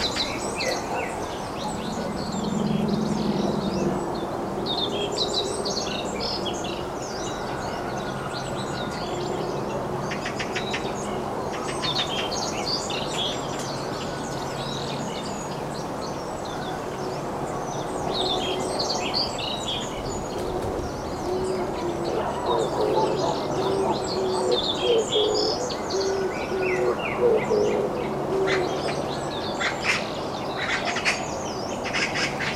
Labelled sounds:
Oriental Turtle Dove (Streptopelia orientalis)
- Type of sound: song